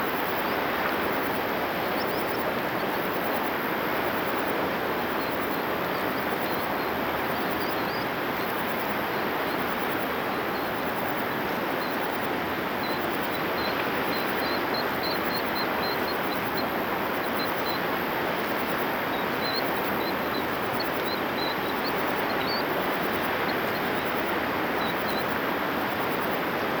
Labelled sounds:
Common Sandpiper (Actitis hypoleucos)
- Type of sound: call, flight call, nocturnal flight call
- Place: Ouessant, Finistère, Bretagne, France
- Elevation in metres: 30
- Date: 2020-08-18 01:00